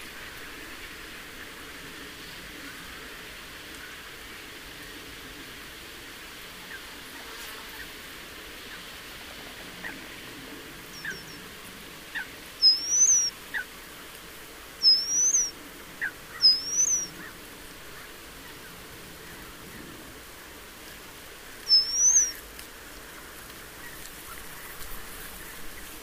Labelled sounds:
Eurasian Penduline Tit (Remiz pendulinus)
- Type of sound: song